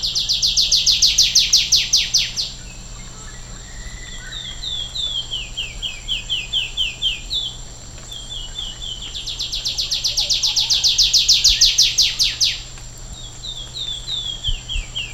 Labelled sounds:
Buff-rumped Warbler (Myiothlypis fulvicauda)
- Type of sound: song